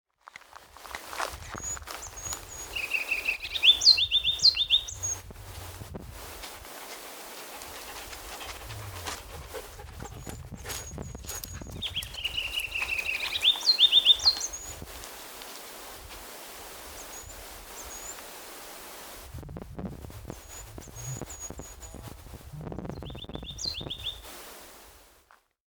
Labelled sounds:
Ruby-crowned Kinglet (Corthylio calendula)
- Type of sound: song
- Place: Hermit Park, Larimer Cty, Colorado, United States
- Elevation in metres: 2500
- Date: 2018-06-27 10:18
- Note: Same bird as XC494390